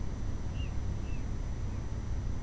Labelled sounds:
Water Rail (Rallus aquaticus)
- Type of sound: nocturnal flight call
- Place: Arrondissement de Bourges (near Boulleret), Cher, Centre-Val de Loire, France
- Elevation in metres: 170
- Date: 2022-03-22 02:50
- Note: Hello 3 unknown calls at 3KHz, perhaps Charadius ? Thanks for help